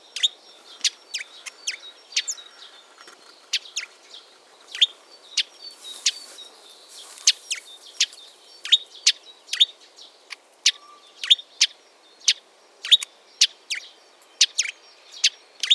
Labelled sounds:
Eurasian Tree Sparrow (Passer montanus)